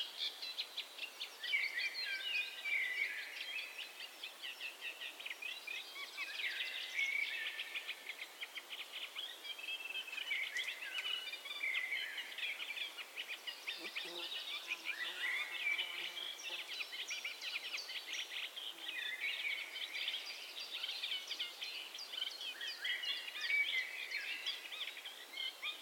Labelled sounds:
Eurasian Reed Warbler (Acrocephalus scirpaceus)
- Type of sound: song